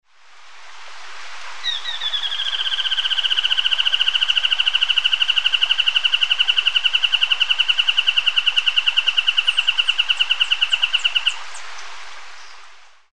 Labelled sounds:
Chusquea Tapaculo (Scytalopus parkeri)
- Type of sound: song
- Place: Reserva Numbala, Palanda, Zamora Chinchipe, Ecuador
- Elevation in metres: 2900
- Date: 2021-05-31 07:00